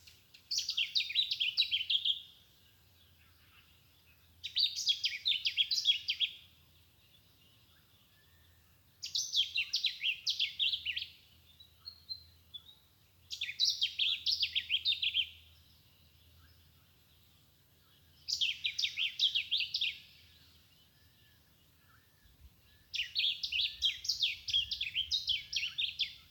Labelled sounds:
Lemon-bellied Flyrobin (Microeca flavigaster)
- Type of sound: dawn song
- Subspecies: flavigaster
- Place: Leanyer, City of Darwin, Northern Territory, Australia
- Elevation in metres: 10
- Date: 2021-10-02 06:07